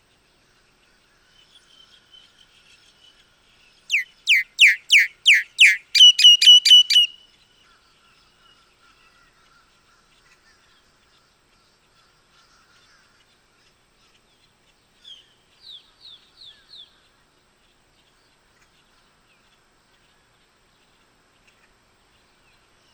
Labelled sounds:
Common Myna (Acridotheres tristis)
- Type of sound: song